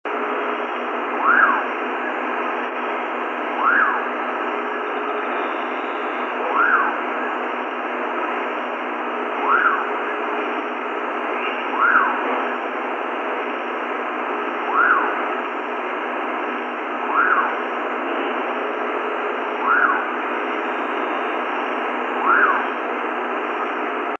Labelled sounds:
Pauraque (Nyctidromus albicollis)
- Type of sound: song
- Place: San Martín de Amacayacu, Colombia
- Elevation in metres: 80
- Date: 1997-07-20 00:00